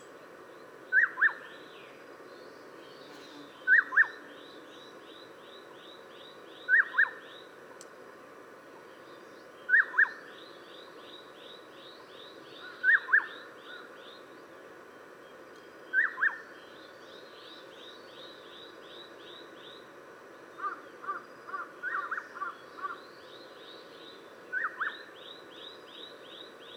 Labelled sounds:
Black-necklaced Scimitar Babbler (Erythrogenys erythrocnemis)
- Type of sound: song